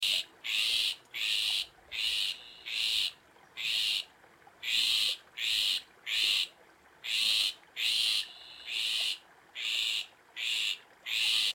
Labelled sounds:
Northern Shrike (Lanius borealis)
- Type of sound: call
- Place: Anchorage, North Slope, Alaska, United States
- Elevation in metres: 380
- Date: 2020-07-06 08:00